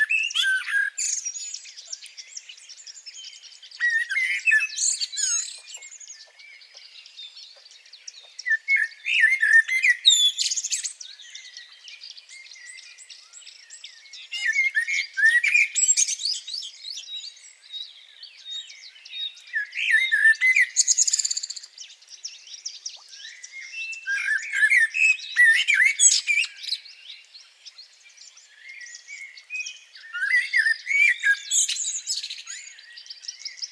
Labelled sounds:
Common Blackbird (Turdus merula)
- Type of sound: song